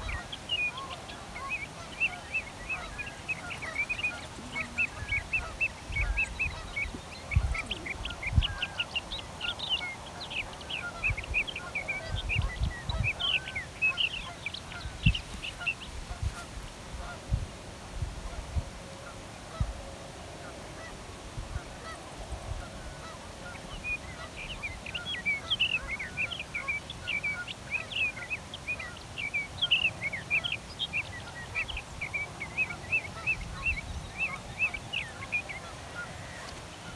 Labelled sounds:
Sage Thrasher (Oreoscoptes montanus)
- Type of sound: song